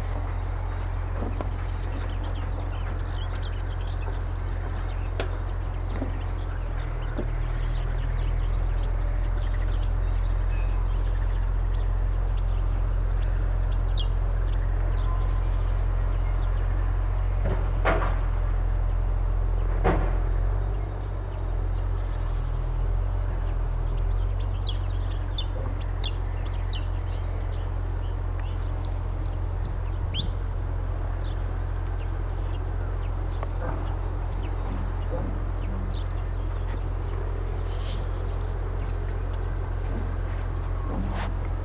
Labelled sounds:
Bluethroat (Luscinia svecica)
- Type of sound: song